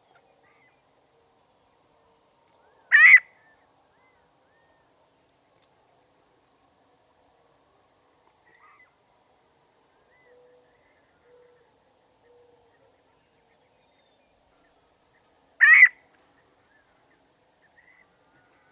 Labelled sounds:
Scaled Quail (Callipepla squamata)